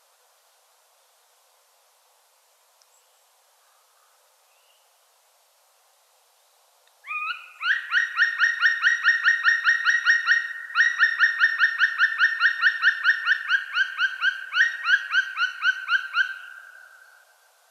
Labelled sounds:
Black Woodpecker (Dryocopus martius)
- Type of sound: call